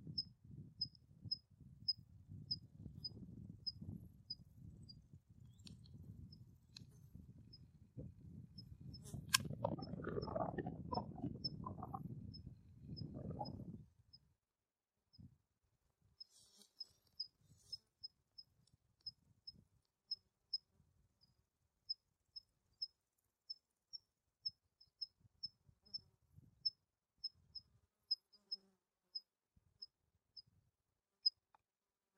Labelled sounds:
Water Pipit (Anthus spinoletta)
- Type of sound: alarm call